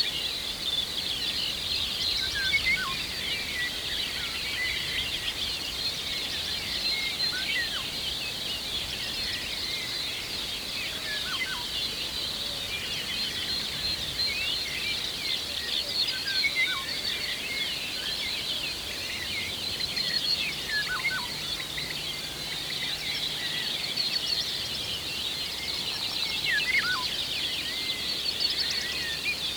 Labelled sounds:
Eurasian Golden Oriole (Oriolus oriolus)